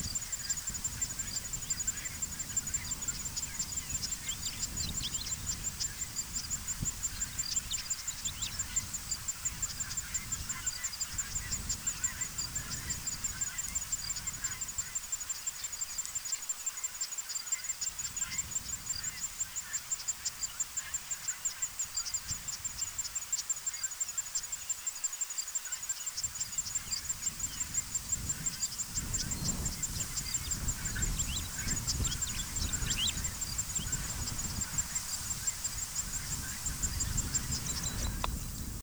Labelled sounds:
Grass Wren (Cistothorus platensis)
- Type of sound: song